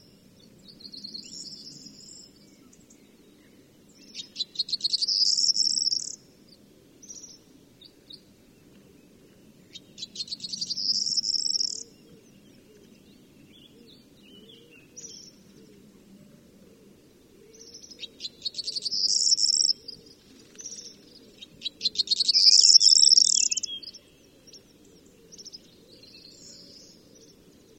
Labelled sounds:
Corn Bunting (Emberiza calandra)